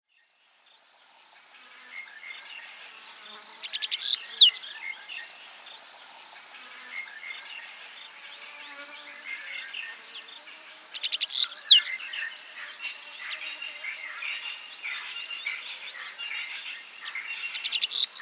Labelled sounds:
Cinnamon-breasted Bunting (Emberiza tahapisi)
- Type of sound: song
- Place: Bushwillow Estate, Vaalkop Dam Nature Reserve, near Beestekraal, North West, South Africa
- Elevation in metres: 1000
- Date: 2016-12-24 08:30
- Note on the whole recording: A male singing loudly from an isolated tree near a small rocky shelf in open savanna. Perched about 3 m above the ground, on a dead twig